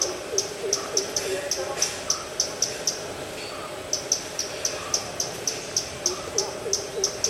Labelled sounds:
Pale-billed Flowerpecker (Dicaeum erythrorhynchos)
- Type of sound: call
- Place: Nilambur, Malappuram, Kerala, India
- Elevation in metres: 40
- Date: 2014-02-01 17:00